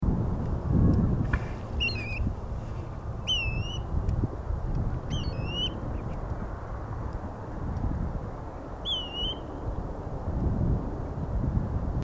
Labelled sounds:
Grey Plover (Pluvialis squatarola)
- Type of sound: alarm call
- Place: West Thurrock Marshes, Thurrock, England, United Kingdom
- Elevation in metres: 0
- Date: 2012-02-05 10:30